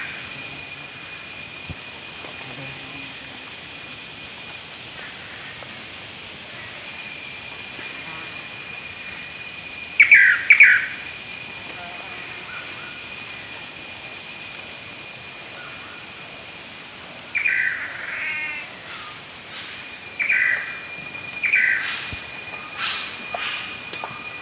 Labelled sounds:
Blue-backed Manakin (Chiroxiphia pareola)
- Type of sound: song